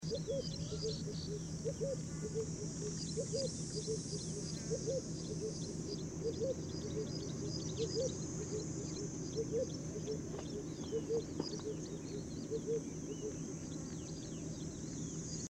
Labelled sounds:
Red-eyed Dove (Streptopelia semitorquata)
- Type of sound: song
- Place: Al Saad Lake - SE side, Saudi Arabia
- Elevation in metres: 170
- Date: 2022-08-19 15:00